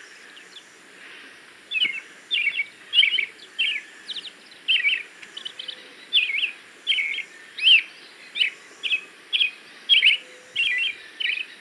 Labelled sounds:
Black-billed Thrush (Turdus ignobilis)
- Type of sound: song